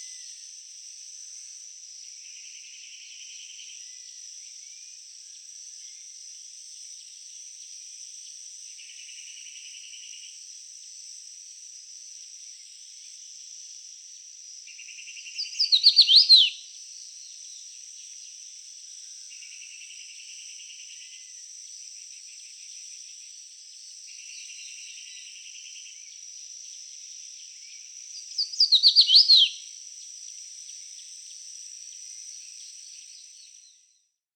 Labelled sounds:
Mangrove Warbler (Setophaga petechia)
- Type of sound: song